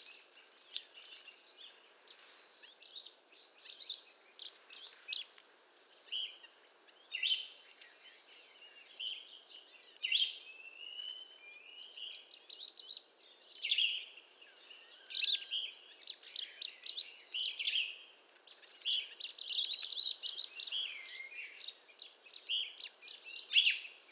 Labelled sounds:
Northern Tufted Flycatcher (Mitrephanes phaeocercus)
- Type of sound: call